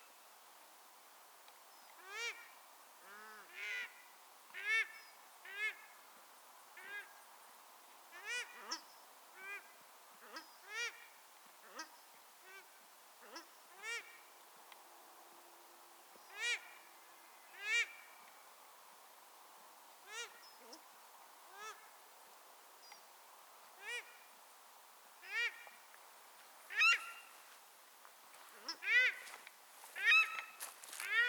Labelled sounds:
Paradise Shelduck (Tadorna variegata)
- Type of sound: call